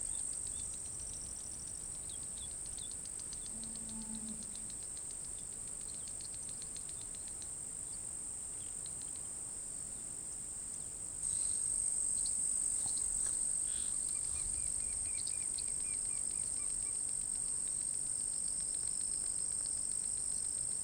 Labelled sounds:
Wren-like Rushbird (Phleocryptes melanops)